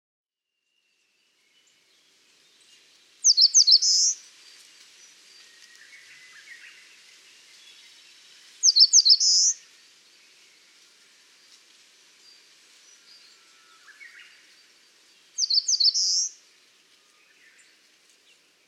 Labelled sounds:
Eastern Crowned Warbler (Phylloscopus coronatus)
- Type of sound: song
- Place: Oketo Lake forest, Hokkaido, Japan
- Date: 2015-06-02 9:00